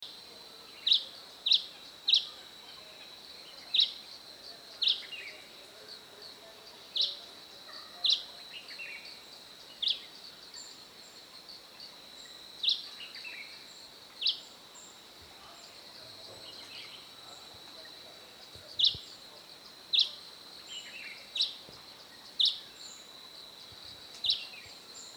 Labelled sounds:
Whistler's Warbler (Phylloscopus whistleri)
- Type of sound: call
- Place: Renuka Ji, Sirmaur, Himachal Pradesh, India
- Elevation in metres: 700
- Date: 2016-10-22 08:30